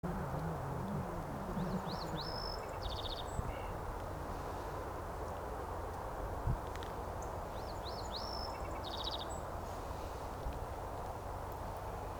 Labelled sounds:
Little Bunting (Emberiza pusilla)
- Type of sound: song
- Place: Noyabrsk, Gorod Noyabr'sk, Yamalo-Nenetskiy, Russian Federation
- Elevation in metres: 100
- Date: 2018-05-25 06:00